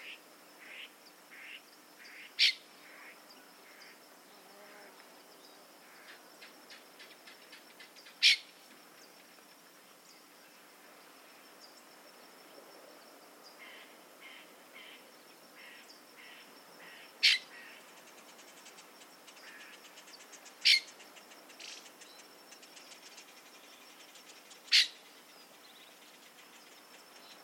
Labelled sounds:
Grey Thrasher (Toxostoma cinereum)
- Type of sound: call